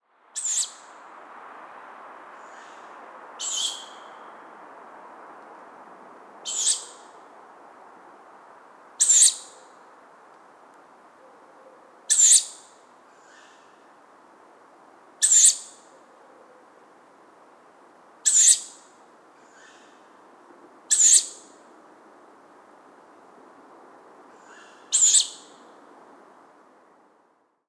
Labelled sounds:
Tawny Owl (Strix aluco)
- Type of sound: begging call
- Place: Gmina Wyry (near Wyry), mikołowski, śląskie, Poland
- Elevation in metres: 260
- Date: 2021-07-01 22:30